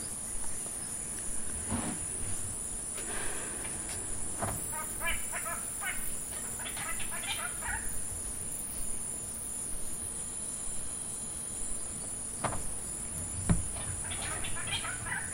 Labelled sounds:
Swamp Palm Bulbul (Thescelocichla leucopleura)
- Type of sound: song